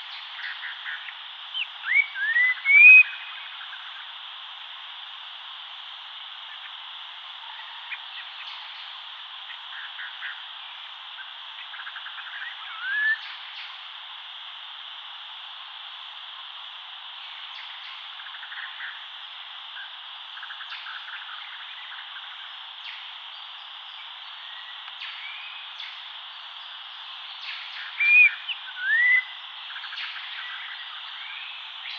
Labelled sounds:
Tanzanian Illadopsis (Illadopsis distans)